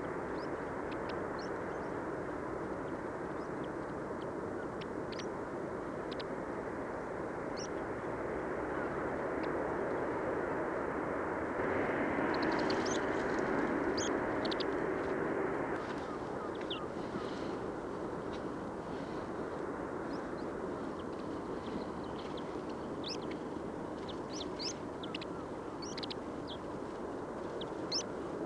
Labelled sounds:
Lapland Longspur (Calcarius lapponicus)
- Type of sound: flight call